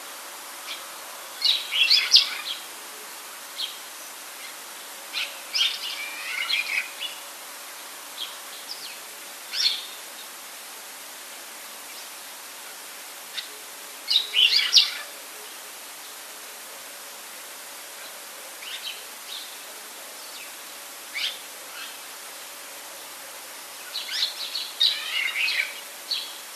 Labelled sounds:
Red-rumped Swallow (Cecropis daurica)
- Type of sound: song